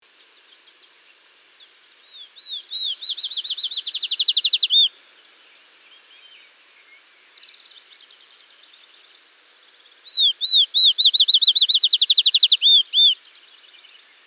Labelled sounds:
Field Sparrow (Spizella pusilla)
- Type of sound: song
- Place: Kasota Prairie, Le Sueur, Minnesota, United States
- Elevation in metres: 240
- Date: 2013-07-13 10:00
- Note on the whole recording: Unseen bird singing from a tree in open prairie area. Slightly unusual song ending. Recorded with Olympus LS-10S and homemade parabolic reflector. Quite windy, cool and very overcast. Recorded during a relatively short break in the rain